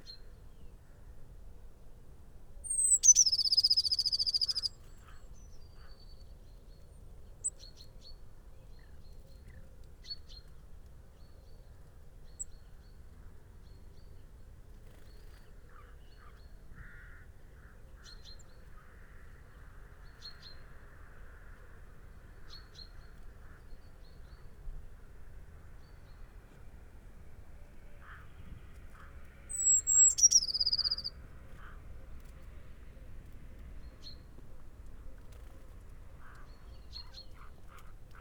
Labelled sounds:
Eurasian Blue Tit (Cyanistes caeruleus)